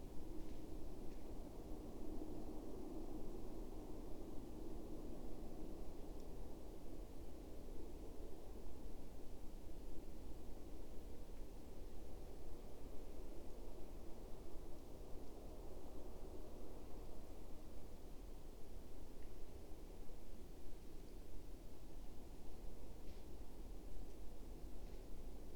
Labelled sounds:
Great Grey Owl (Strix nebulosa)
- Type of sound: song